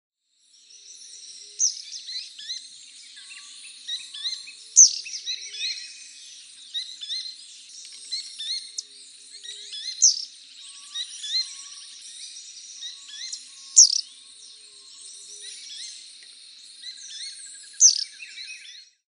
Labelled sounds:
Cinnamon Flycatcher (Pyrrhomyias cinnamomeus)
- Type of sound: call
- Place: Calilegua NP, Jujuy, Argentina
- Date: 2013-10-20 06:00
- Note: Also: Azara Spinetail